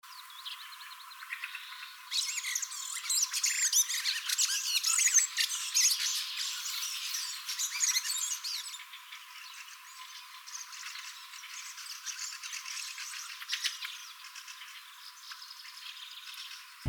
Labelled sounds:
Fieldfare (Turdus pilaris)
- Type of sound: song
- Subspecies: pilaris
- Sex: male
- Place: Urzhumskoye lesnichestvo, Zvenigovsky District, Mari El Republic, Russian Federation
- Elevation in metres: 70
- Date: 2014-04-19 09:30